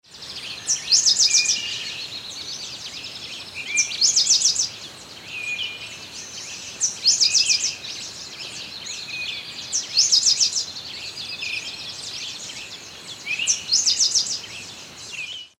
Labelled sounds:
Fulvous-headed Brushfinch (Atlapetes fulviceps)
- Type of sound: song
- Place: Jujuy: PN Calilegua, monolith, Argentina
- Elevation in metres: 1700
- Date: 2000-01-26 06:55
- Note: Tape ref. B 181-185